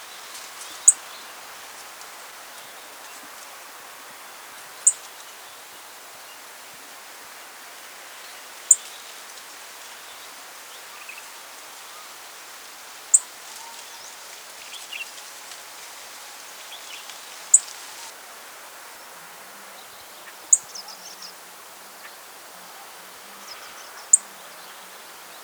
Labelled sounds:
Little Bunting (Emberiza pusilla)
- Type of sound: call
- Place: Tambon Ban Luang, Amphoe Chom Thong, Chang Wat Chiang Mai, Thailand
- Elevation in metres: 1300
- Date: 1986-01-24 17:00
- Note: One in small bushes along irrigation gutter, on cultivated slopes above park HQ